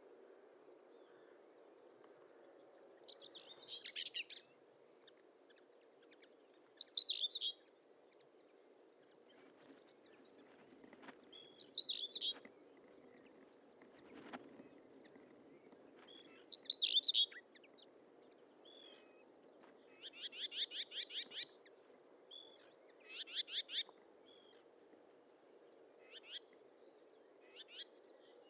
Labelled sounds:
Common Whitethroat (Curruca communis)